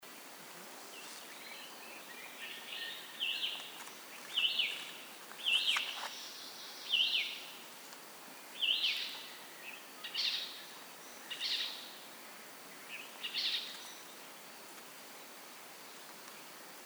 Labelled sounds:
Oahu Elepaio (Chasiempis ibidis)
- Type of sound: call, song
- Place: Aiea RIdge Oahu Hawaii, United States
- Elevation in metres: 360
- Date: 2016-03-31 10:30